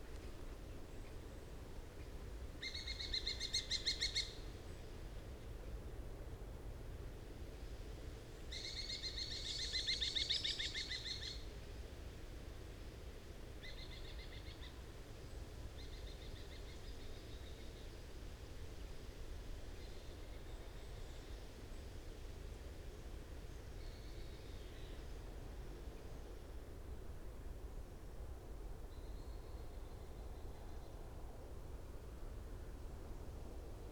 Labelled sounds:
Common Kestrel (Falco tinnunculus)
- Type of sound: alarm call
- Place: Ryedale District (near West Lutton), North Yorkshire, England, United Kingdom
- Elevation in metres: 100
- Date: 2015-09-25 08:09
- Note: Kestrel call ... not filtered ... parabolic